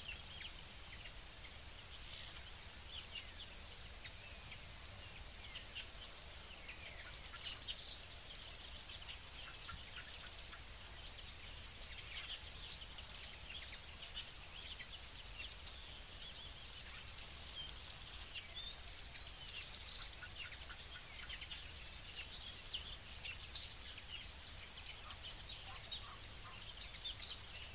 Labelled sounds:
Common Linnet (Linaria cannabina)